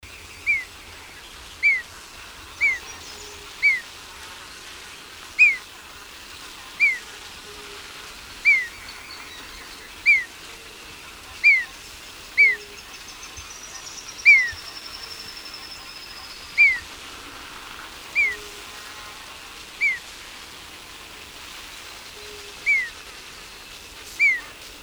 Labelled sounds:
Santa Marta Bush Tyrant (Myiotheretes pernix)
- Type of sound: song
- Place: Magdalena: San Lorenzo ridge, Sierra Nevada de Santa Marta, Colombia
- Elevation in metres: 2700
- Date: 2019-06-03 06:48